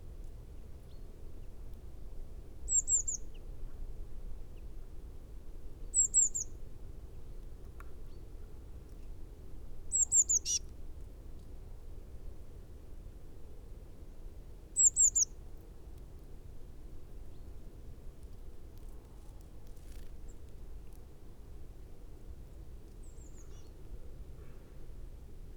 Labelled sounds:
Eurasian Blue Tit (Cyanistes caeruleus)
- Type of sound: call
- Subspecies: obscurus
- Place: Ryedale District (near Helperthorpe), North Yorkshire, England, United Kingdom
- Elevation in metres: 80
- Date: 2021-01-27 07:55